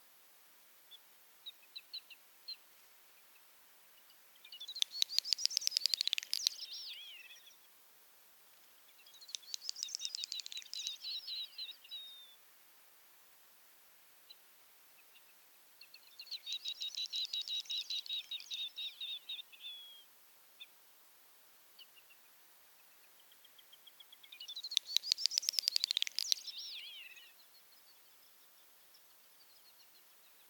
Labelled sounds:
Great Snipe (Gallinago media)
- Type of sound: song